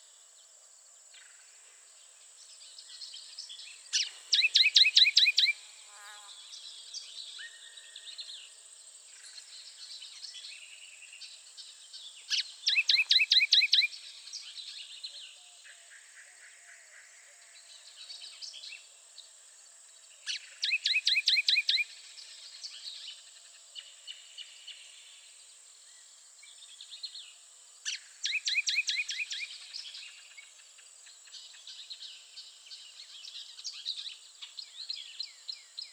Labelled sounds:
Canyon Towhee (Melozone fusca)
- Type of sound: song